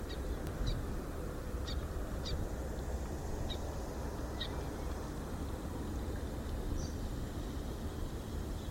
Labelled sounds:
Little Tern (Sternula albifrons)
- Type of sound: call
- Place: PN Ria Formosa--Quinta do Lago--Salinas, Portugal
- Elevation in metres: 0
- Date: 2022-08-26 06:43